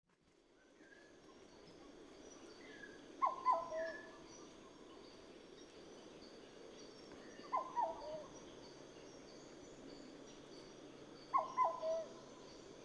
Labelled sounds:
Madagascar Cuckoo (Cuculus rochii)
- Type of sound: song
- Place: Ranomafana trail, Ranomafana NP, Fianarantsoa Prov., Madagascar
- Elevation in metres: 1000
- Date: 2015-11-01 16:34